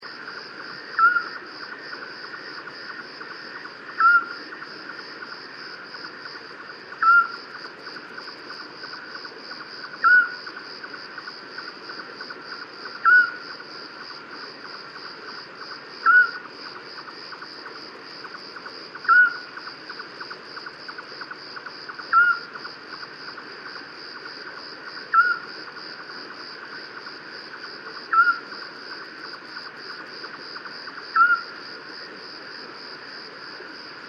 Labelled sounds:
Eurasian Scops Owl (Otus scops)
- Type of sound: call
- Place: Alfés, el Segrià, Catalunya, Spain
- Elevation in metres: 220
- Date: 2022-05-21 22:00